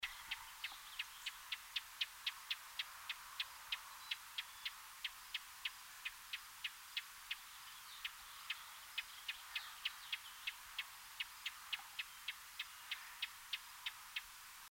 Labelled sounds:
Cactus Wren (Campylorhynchus brunneicapillus)
- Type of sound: call
- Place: Kartchner Caverns, Cochise County, Arizona, United States
- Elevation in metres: 1400
- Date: 2016-08-14 06:00